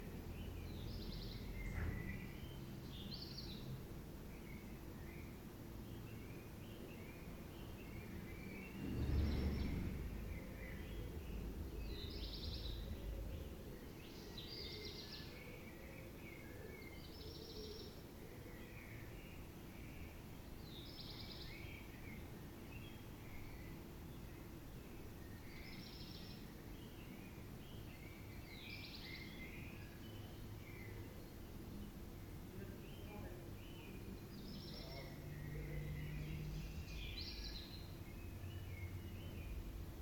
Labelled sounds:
Black Redstart (Phoenicurus ochruros)
- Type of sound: song
- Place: Region Hannover (near Uetze), Niedersachsen, Germany
- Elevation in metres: 50
- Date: 2021-05-03 22:00
- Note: Olympus LS-P2 - recording not modified. Recorded during NocMig session at a barn, just below the roof searching for barn owl. Location: At the edge of Uetze/ village